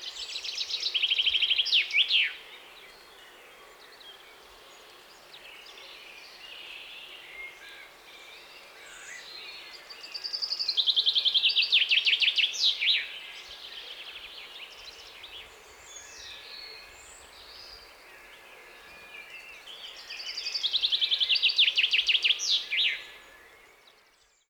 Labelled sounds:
Common Chaffinch (Fringilla coelebs)
- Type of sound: song